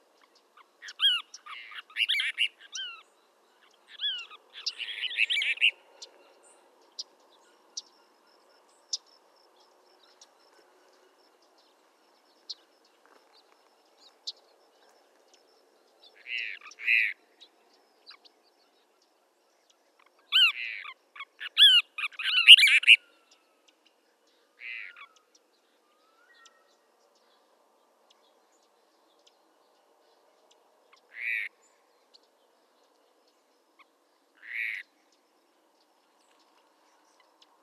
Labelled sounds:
Cassin's Kingbird (Tyrannus vociferans)